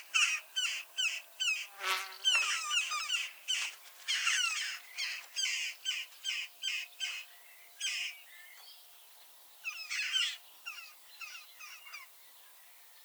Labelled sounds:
Western Jackdaw (Coloeus monedula)